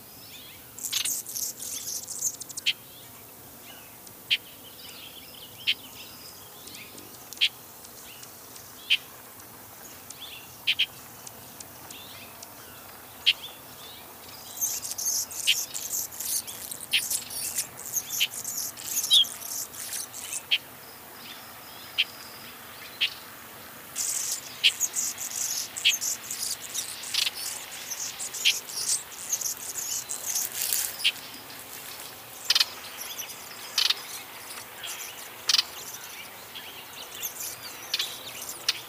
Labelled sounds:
Hooded Oriole (Icterus cucullatus)